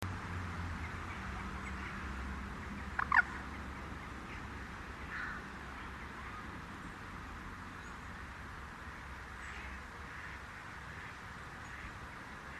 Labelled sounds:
Common Moorhen (Gallinula chloropus)
- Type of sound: call
- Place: Genneper Parken, Eindhoven, Noord-Brabant, Netherlands
- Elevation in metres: 20
- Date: 2018-09-15 11:07